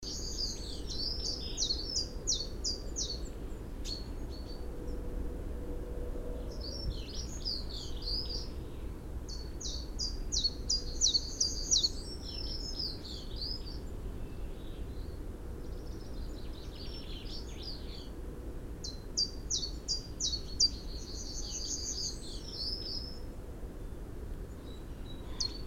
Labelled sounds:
Common Chiffchaff (Phylloscopus collybita)
- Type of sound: song
- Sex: male
- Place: Ryedale District (near West Heslerton), North Yorkshire, England, United Kingdom
- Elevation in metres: 160
- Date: 2012-04-07 07:25
- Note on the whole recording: Common chiffchaff soundscape ... parabolic